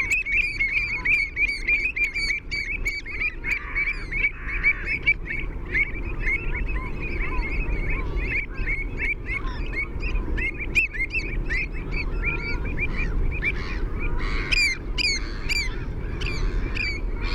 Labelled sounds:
Pied Avocet (Recurvirostra avosetta)
- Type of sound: call